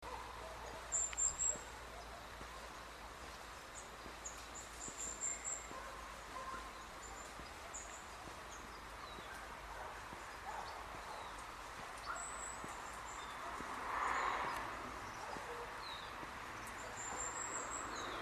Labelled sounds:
Common Firecrest (Regulus ignicapilla)
- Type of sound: call
- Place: Briteiros (Santo Estêvão), Guimarães, Braga, Portugal
- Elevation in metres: 130
- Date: 2019-10-27 15:05